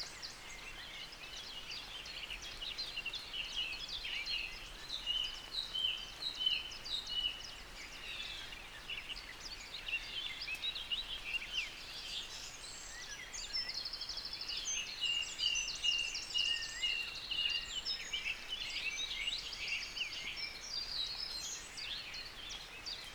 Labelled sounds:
Eurasian Wren (Troglodytes troglodytes)